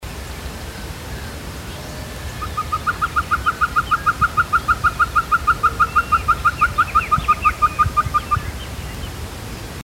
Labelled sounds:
Pacific Pygmy Owl (Glaucidium peruanum)
- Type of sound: song
- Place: Azuay: upper Yunguilla Valley, Ecuador
- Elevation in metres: 1650
- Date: 2012-03-12
- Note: Semi-humid bushy slope with patches of humid forest